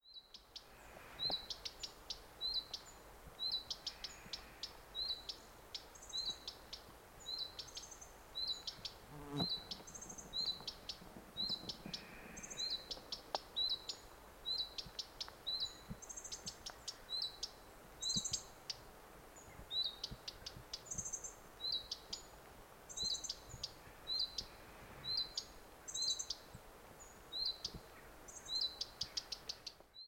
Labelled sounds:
Common Redstart (Phoenicurus phoenicurus)
- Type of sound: alarm call
- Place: Bat-Ulzii, Övörkhangai, Mongolia
- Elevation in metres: 1900
- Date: 2019-07-18 07:00